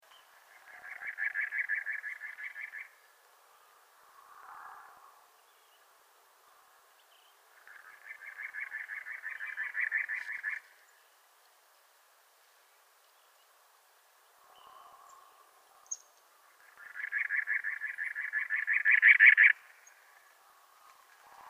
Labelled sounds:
Cactus Wren (Campylorhynchus brunneicapillus)
- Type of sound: song
- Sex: male
- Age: adult
- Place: Cañada San Matias, Baja California, Mexico
- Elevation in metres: 800
- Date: 2021-05-20 10:30
- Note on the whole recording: singing in the second half from 4 m up, semi-exposed perch on a tall ocotillo on a small, rocky hill; different from any recorded before; a short ways east of locality for C. b. sandiegensis, but where does anthonyi begin?; windy